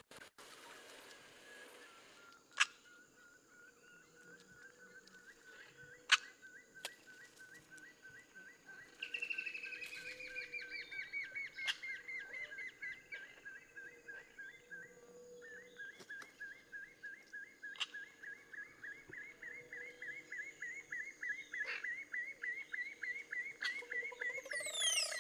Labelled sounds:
Crested Oropendola (Psarocolius decumanus)